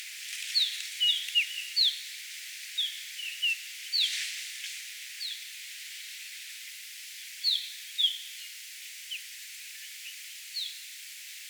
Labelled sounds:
Scarlet-chested Sunbird (Chalcomitra senegalensis)
- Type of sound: song
- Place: Unguja Ukuu (western part of Jozani NP_rarely visited_includes birds from just outside the forest), Tanzania
- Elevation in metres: 35
- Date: 2021-01-22 17:17
- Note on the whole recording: Three opr four males landed in tree and started to sing